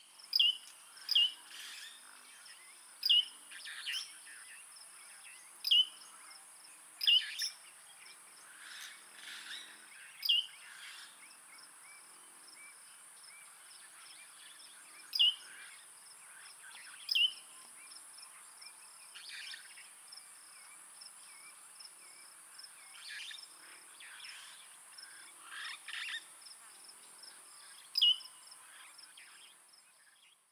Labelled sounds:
Singing Cisticola (Cisticola cantans)
- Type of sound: song
- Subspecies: swanzii
- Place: Station de recherche de SOTUBA, Bamako, Mali
- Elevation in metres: 320
- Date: 2019-06-16 17:30